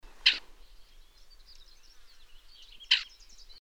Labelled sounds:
Isabelline Shrike (Lanius isabellinus)
- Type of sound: call
- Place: Erdenesant, Mongolia
- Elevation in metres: 1430
- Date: 2013-05-23 08:27